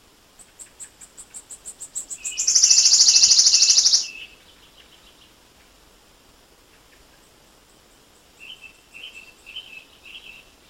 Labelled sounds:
Wood Warbler (Phylloscopus sibilatrix)